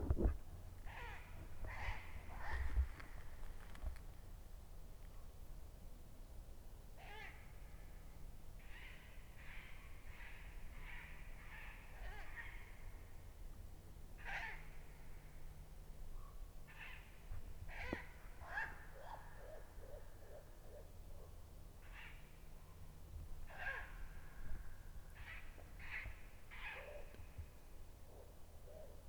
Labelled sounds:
Ural Owl (Strix uralensis)
- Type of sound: call
- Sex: female, male
- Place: Uppsala, Uppsala län, Sweden
- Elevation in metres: 50
- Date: 2019-12-13 08:01
- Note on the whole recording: Two ural owls have been observed (heard, seen, photographies) in the area since Nov 25 2019. The birds on the recording were not seen because of light conditions. One of the birds came flying into the area calling loudly (the female), continued to fly over the meadows during the recording while the other was positioned in a spruce plantation (the male, 0:19). The field (and recording) impression was that the male responded to the calls by the female. Identification of species and gender was based on the comparison of previous Xeno-Canto recordings and previous observations in the area. At 31 seconds there is an unfortunate cough incident. It was not removed to keep the integrity of the recording